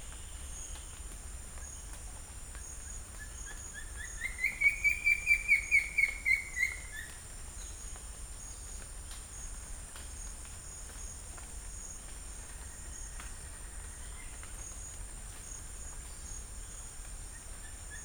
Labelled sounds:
Cocoa Woodcreeper (Xiphorhynchus susurrans)
- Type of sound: song